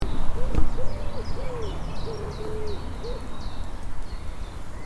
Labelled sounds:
Common Wood Pigeon (Columba palumbus)
- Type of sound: song
- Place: Göttingen (Bovenden), Niedersachsen, Germany
- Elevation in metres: 160
- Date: 2018-04-08 17:30
- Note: Same male as XC412661